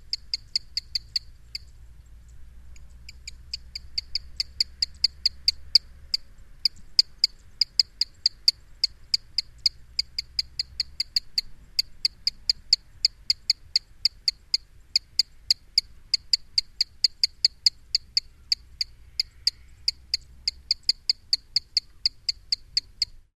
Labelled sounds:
Subdesert Brush Warbler (Nesillas lantzii)
- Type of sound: call